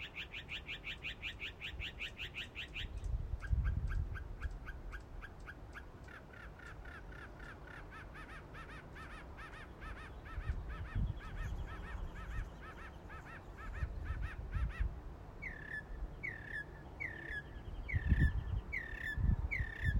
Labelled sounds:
Northern Mockingbird (Mimus polyglottos)